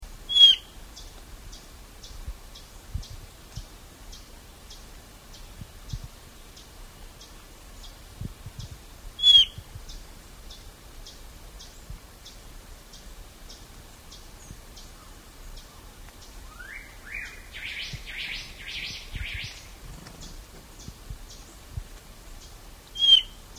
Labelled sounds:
Ochre-breasted Antpitta (Grallaricula flavirostris)
- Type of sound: song
- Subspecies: boliviana
- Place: Tunquini Biological Station, Cotapata NP, La Paz, Bolivia
- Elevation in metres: 1500
- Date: 1999-09-22 17:35
- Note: After playback of these same vocalizations by the same bird. Very active response, often switching perches. At ca. 1950 m